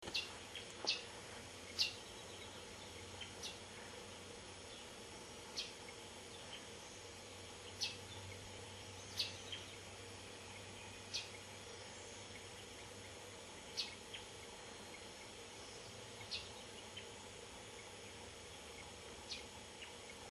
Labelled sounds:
Red Tanager (Piranga flava)
- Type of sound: call
- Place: Campanero, near Minas, Lavalleja, Uruguay
- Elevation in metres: 00
- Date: 2006-10-21 8:00